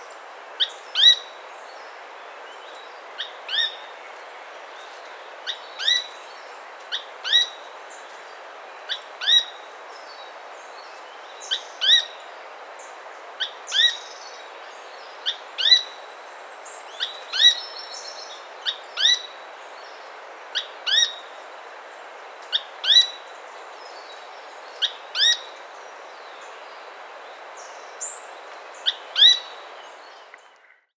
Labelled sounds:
Azara's Spinetail (Synallaxis azarae)
- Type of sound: song
- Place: Ibagué, Tolima, Colombia
- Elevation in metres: 2000
- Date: 2020-07-22 07:30
- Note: not the same ind. as XC578336